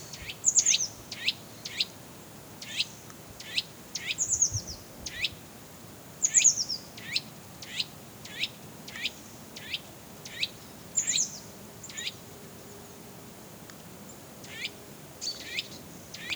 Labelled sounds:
Eurasian Nuthatch (Sitta europaea)
- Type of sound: alarm call, call
- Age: adult
- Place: Entrambasaguas, Luco de Jiloca (Teruel), Spain
- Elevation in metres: 850
- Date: 2024-01-26 12:56